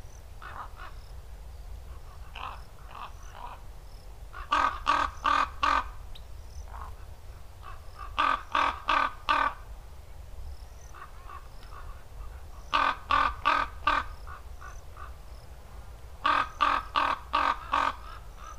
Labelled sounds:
Northern Raven (Corvus corax)